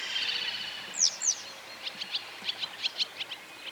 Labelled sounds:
Western Yellow Wagtail (Motacilla flava)
- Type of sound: song
- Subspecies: cinereocapilla
- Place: Rogliano, Haute-Corse, Corse, France
- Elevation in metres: 0
- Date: 2019-04-06 07:00